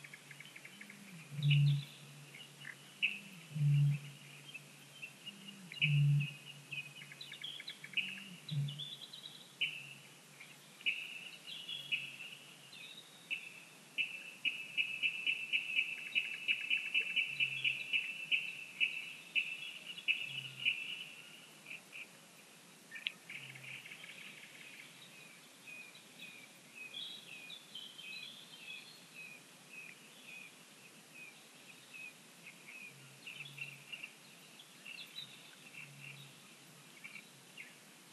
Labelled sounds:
Water Rail (Rallus aquaticus)
- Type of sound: song